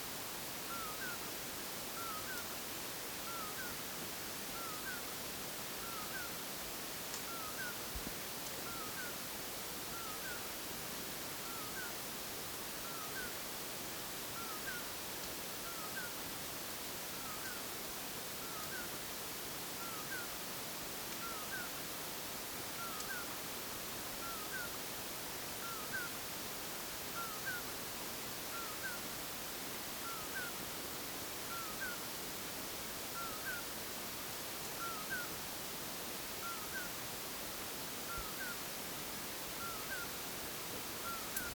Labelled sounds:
Common Poorwill (Phalaenoptilus nuttallii)
- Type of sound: song